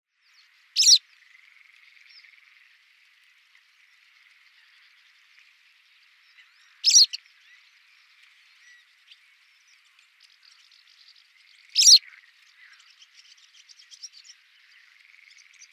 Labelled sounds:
White Wagtail (Motacilla alba)
- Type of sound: call
- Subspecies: alba
- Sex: male
- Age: adult
- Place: Gmina Urszulin, Powiat włodawski, lubelskie, Poland
- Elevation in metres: 170
- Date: 2020-05-02 17:30